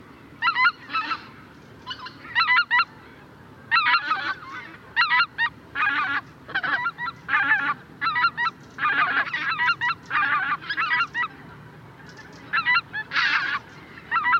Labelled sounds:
Greater White-fronted Goose (Anser albifrons)
- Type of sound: flight call
- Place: Arrondissement Diksmuide (near Diksmuide), West-Vlaanderen, Vlaams Gewest, Belgium
- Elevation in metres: 0
- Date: 2023-01-19 15:00
- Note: Not edited